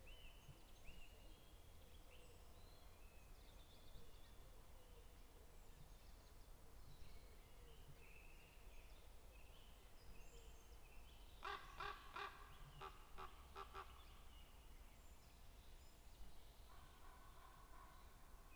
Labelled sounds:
Northern Raven (Corvus corax)